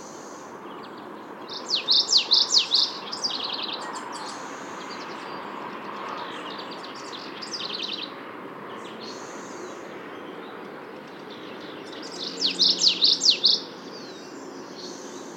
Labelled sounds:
Common Yellowthroat (Geothlypis trichas)
- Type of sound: song